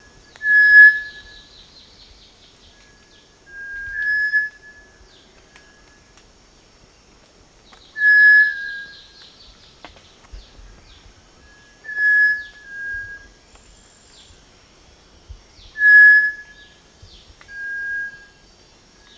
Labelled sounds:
Cinereous Tinamou (Crypturellus cinereus)
- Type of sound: call
- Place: Noel Kempff Mercado National Park, Los Fierros, Peru
- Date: 2002-10-27 06:05
- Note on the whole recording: Distance to mike: 30 m. long series of calls given by two counter-calling birds. Habitat: Evergreen lowland forest, Terra firme forest. Ref: NKM91A164